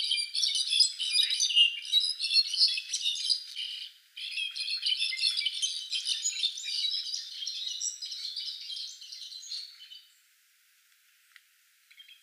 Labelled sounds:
Brown-backed Solitaire (Myadestes occidentalis)
- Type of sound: song